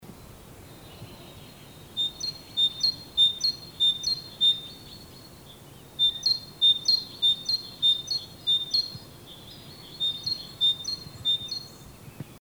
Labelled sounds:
Great Tit (Parus major)
- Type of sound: song
- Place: Dyrehaven, Denmark
- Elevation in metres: 25
- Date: 1983-04-17
- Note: Tape ref. B_178-180